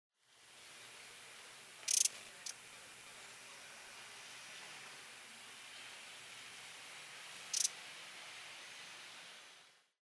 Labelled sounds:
Broad-billed Hummingbird (Cynanthus latirostris)
- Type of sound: flight call
- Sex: male
- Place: Cave Creek Ranch, Portal, Cochise County, Arizona, United States
- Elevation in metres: 1500
- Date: 2015-03-30 14:49
- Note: two quick visits to feeder